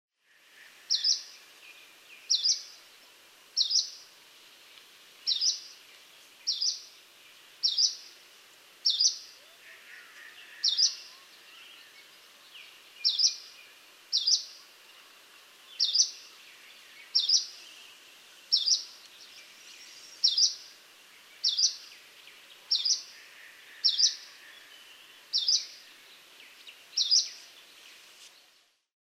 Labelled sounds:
Hume's Leaf Warbler (Phylloscopus humei)
- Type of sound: call
- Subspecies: humei
- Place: Baijnath, Uttarakhand, India
- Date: 2019-04-15 17:00